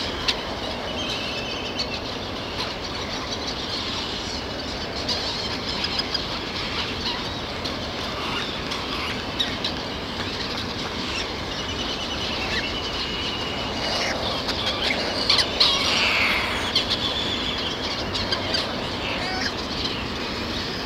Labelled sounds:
Bonin Petrel (Pterodroma hypoleuca)